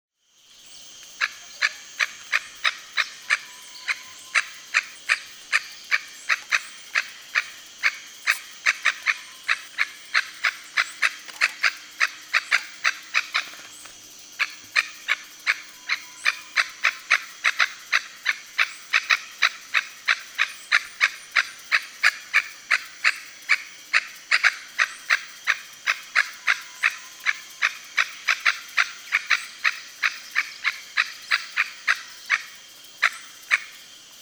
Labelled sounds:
Red-necked Aracari (Pteroglossus bitorquatus)
- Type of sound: call
- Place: Cristalino Jungle Lodge, MT, Brazil
- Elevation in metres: 200
- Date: 2011-09-08 7:45